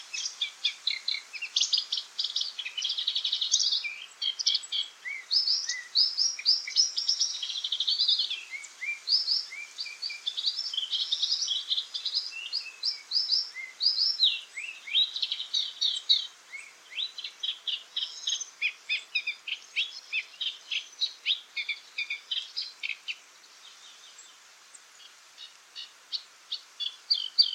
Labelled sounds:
Eurasian Reed Warbler (Acrocephalus scirpaceus)
- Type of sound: song
- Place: Estuário do Âncora, Caminha, Viana do Castelo, Portugal
- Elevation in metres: 0
- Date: 2024-04-06 12:25